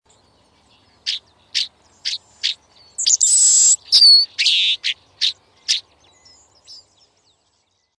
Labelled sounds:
White-browed Blackbird (Leistes superciliaris)
- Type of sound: song
- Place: Barra do Quaraí, Brazil
- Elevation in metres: 45
- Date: 2004-08-26 16:46
- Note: one of a group of 15-20 birds perched on bushes in open espinilho parkland